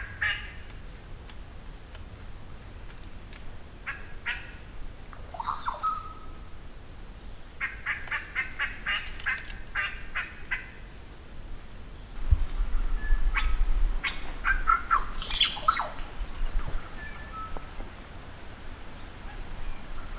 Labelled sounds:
Yellow-rumped Cacique (Cacicus cela)
- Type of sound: song